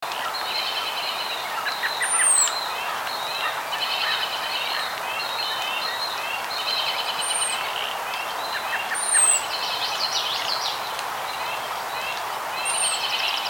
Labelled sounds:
American Robin (Turdus migratorius)
- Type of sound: call
- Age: adult
- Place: Tualatin River NWR, Washington County, Oregon, United States
- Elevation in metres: 40
- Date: 2019-04-14 13:33
- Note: Bird sitting on nest making the high thin call. Another bird calling in the background